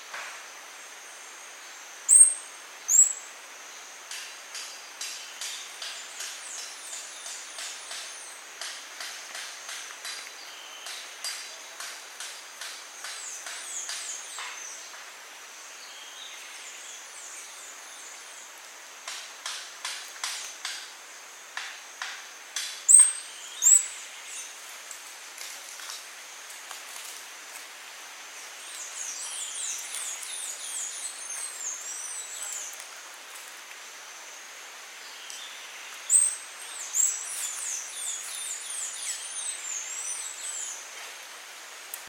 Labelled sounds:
Golden-spangled Piculet (Picumnus exilis)
- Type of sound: song